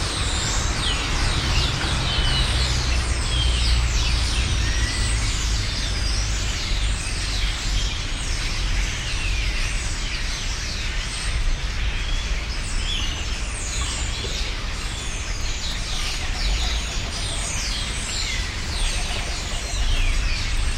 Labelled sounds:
Spotless Starling (Sturnus unicolor)